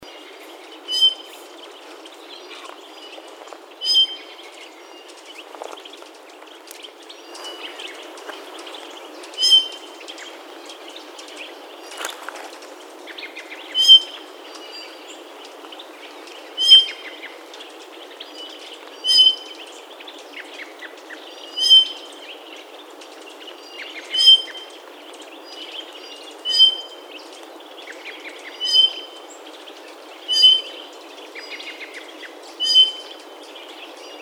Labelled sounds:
Brown-backed Solitaire (Myadestes occidentalis)
- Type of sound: call, song
- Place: Yuvila Rd, La Cumbre, Oaxaca, Mexico
- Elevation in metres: 2800
- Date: 2009-01-31 11:00
- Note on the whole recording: Natural vocalizations of several birds, one on mic that was foraging on berrys about 4-5m up in understory of oak-dominated pine-oak forest